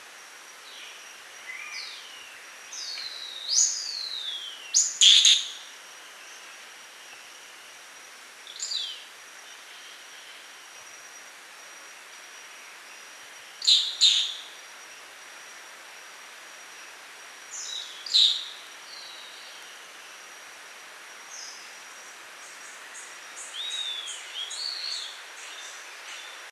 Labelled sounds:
Red-headed Manakin (Ceratopipra rubrocapilla)